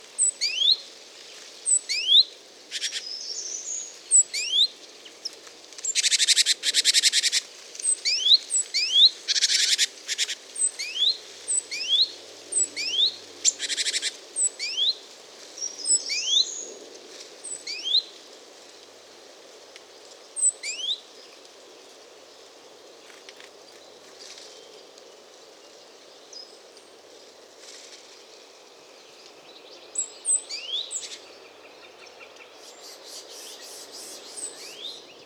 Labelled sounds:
Great Tit (Parus major)
- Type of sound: alarm call, call, chatter, whistles
- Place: Moisson, Yvelines, Île-de-France, France
- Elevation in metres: 30
- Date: 2021-03-07 08:00